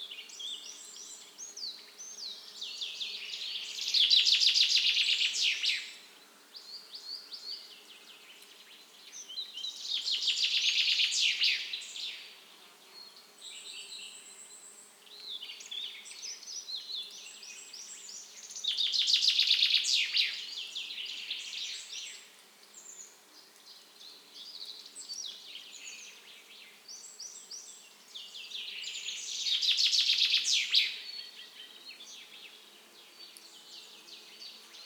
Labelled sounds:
Common Chaffinch (Fringilla coelebs)
- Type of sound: song